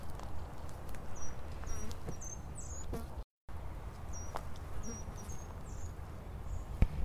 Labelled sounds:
Short-toed Treecreeper (Certhia brachydactyla)
- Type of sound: call
- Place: Alt Camp (near El Pla de Santa Maria), Tarragona, Catalunya, Spain
- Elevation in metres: 320
- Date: 2020-09-17 07:30